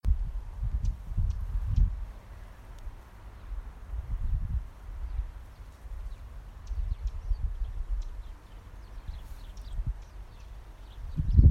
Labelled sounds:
Dusky Warbler (Phylloscopus fuscatus)
- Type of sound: call
- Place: Great Britain (near West Runton), Norfolk, England, United Kingdom
- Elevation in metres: 60
- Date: 2020-10-20 13:30